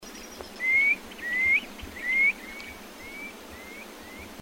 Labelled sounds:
Planalto Tyrannulet (Phyllomyias fasciatus)
- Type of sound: song
- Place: São Miguel Arcanjo, São Paulo, Brazil
- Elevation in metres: 800
- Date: 2011-06-21 09:00